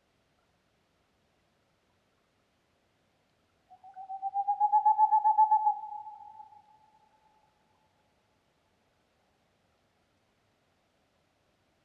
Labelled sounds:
Boreal Owl (Aegolius funereus)
- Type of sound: song